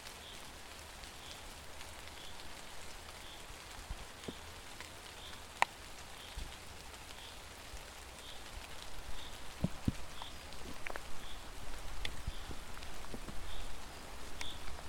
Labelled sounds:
Common Chaffinch (Fringilla coelebs)
- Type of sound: call
- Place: Val d'Aran, Lleida, Catalunya, Spain
- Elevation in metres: 1200
- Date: 2020-07-12 15:00